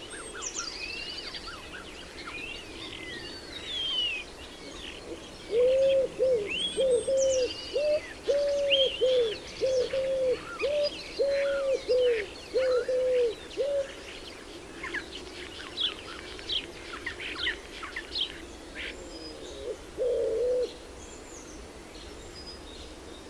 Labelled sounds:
Common Wood Pigeon (Columba palumbus)
- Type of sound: song